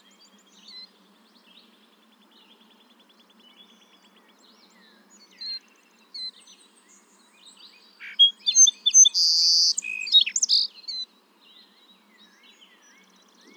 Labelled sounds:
Song Sparrow (Melospiza melodia)
- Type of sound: song